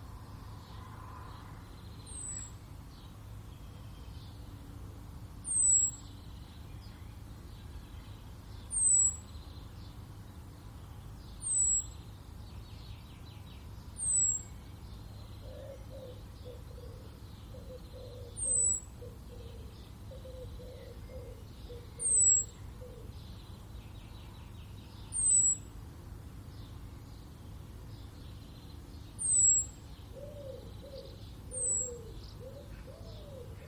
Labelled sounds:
Common Blackbird (Turdus merula)
- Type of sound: call